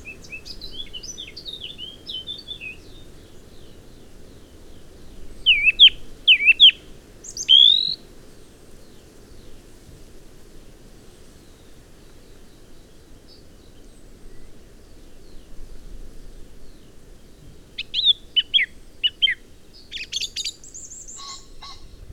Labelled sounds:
Song Thrush (Turdus philomelos)
- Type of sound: song